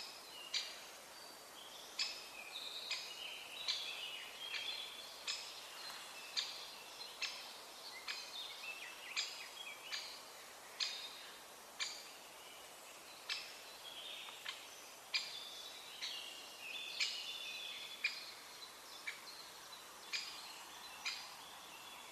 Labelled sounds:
Great Spotted Woodpecker (Dendrocopos major)
- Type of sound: call